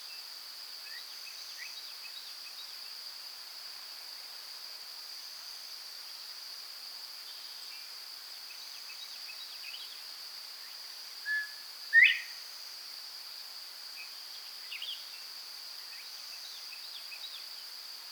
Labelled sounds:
Northern Bobwhite (Colinus virginianus)
- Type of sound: song